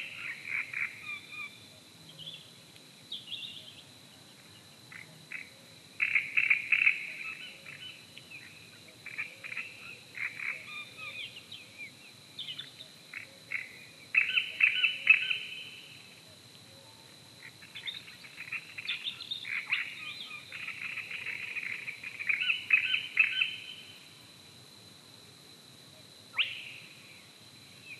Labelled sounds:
Great Reed Warbler (Acrocephalus arundinaceus)
- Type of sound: song